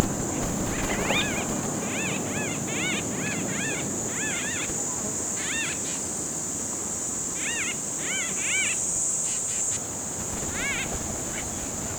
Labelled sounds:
White-fronted Bee-eater (Merops bullockoides)
- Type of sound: song
- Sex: female, male
- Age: adult
- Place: Hells Gate National Park (near Sulmac Village), Naivasha, Nakuru County, Kenya
- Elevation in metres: 1900
- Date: 2023-06-13 08:00